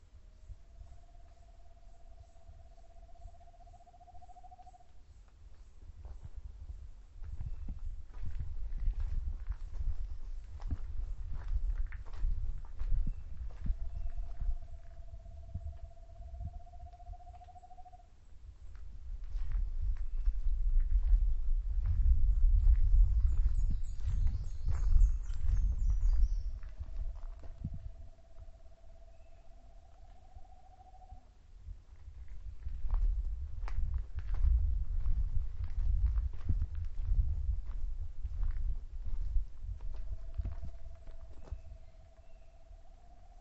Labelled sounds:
Undulated Antpitta (Grallaria squamigera)
- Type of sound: song